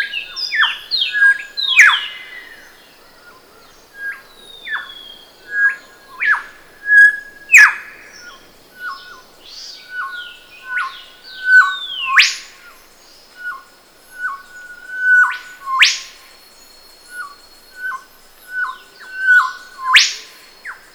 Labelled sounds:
Oriole Whistler (Pachycephala orioloides)
- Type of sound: song